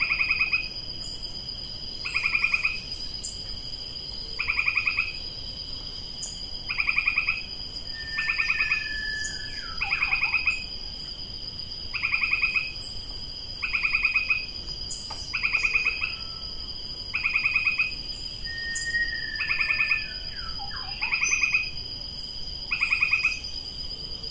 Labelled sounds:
White-crowned Tapaculo (Scytalopus atratus)
- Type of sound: song